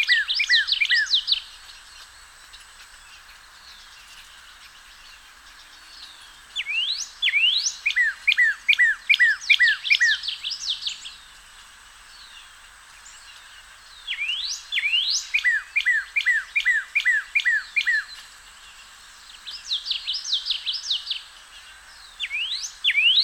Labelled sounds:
Northern Cardinal (Cardinalis cardinalis)
- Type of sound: song